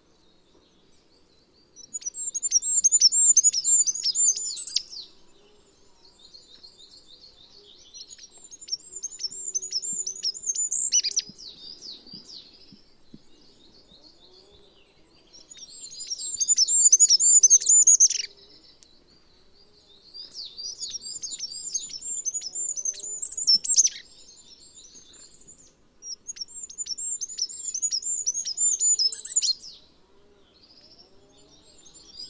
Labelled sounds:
Goldcrest (Regulus regulus)
- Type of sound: song